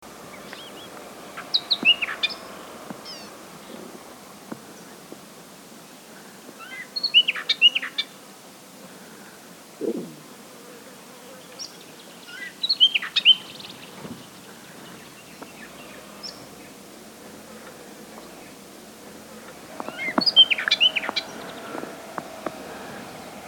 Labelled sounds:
Layard's Warbler (Curruca layardi)
- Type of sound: song
- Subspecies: subsolana
- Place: Karoo National Park, South Africa
- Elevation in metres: 1000
- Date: 2013-01-25 07:00